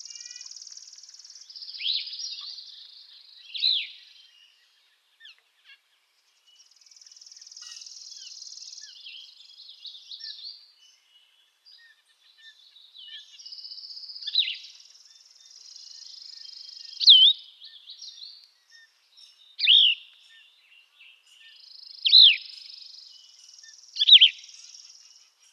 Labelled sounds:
Cassin's Vireo (Vireo cassinii)